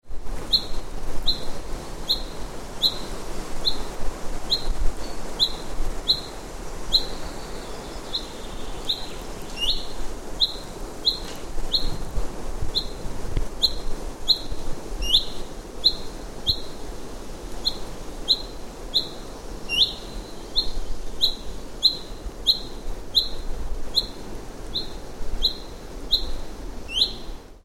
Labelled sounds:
Common Chaffinch (Fringilla coelebs)
- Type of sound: call
- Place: Oulu region, Finland
- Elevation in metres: 0
- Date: 2011-05-31 11:05
- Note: I heard Fringilla coelebs make this sound in northern latitudes (Scotland, Finland), but never in Belgium!